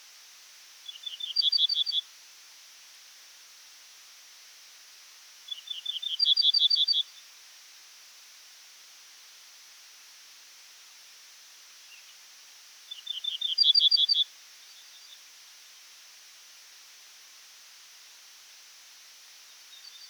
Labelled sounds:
Ortolan Bunting (Emberiza hortulana)
- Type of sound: song
- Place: Rougon, Alpes-de-Haute-Provence, Provence-Alpes-Côte d'Azur, France
- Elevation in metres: 1200
- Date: 2019-07-11 06:00